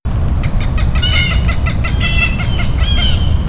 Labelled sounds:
Cooper's Hawk (Accipiter cooperii)
- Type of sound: song
- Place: Texas (near Houston), Harris County, Texas, United States
- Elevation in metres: 10
- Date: 2017-07-15 06:54
- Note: In a tree out of view down the street. Not there when I arrived at the tree. Recording was normalized to -3 dB